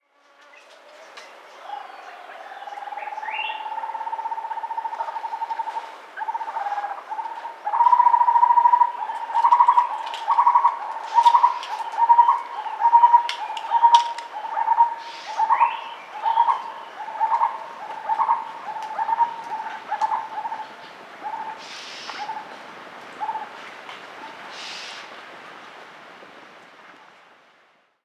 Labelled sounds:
Lineated Barbet (Psilopogon lineatus)
- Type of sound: song
- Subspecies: hodgsoni
- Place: Pha Chang Park, Wiang Chai District, Chiang Rai, Thailand
- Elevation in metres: 400
- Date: 2023-12-23 09:54